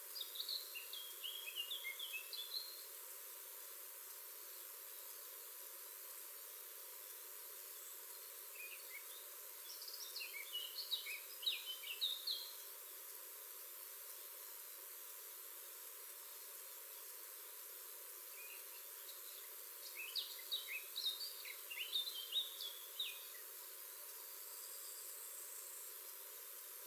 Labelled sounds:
Eurasian Blackcap (Sylvia atricapilla)
- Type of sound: song